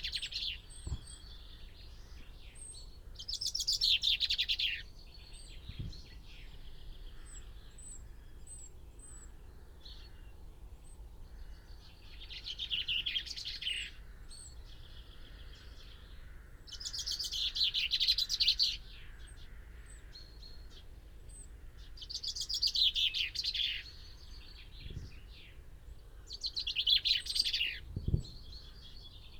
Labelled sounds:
Common Chaffinch (Fringilla coelebs)